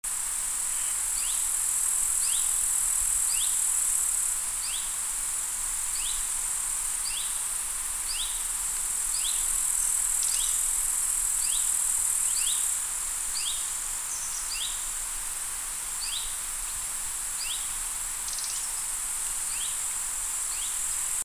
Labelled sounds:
Common Chiffchaff (Phylloscopus collybita)
- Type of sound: call
- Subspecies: collybita
- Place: Saarde Parish, Pärnu County, Latvia
- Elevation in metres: 60
- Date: 2009-08-25 11:00